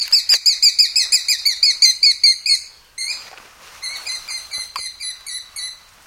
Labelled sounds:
Rufous-thighed Hawk (Accipiter erythronemius)
- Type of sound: song
- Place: Bom Jesus, Bom Jesus, Rio Grande do Sul, Brazil
- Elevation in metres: 1000
- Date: 2014-11-18 08:30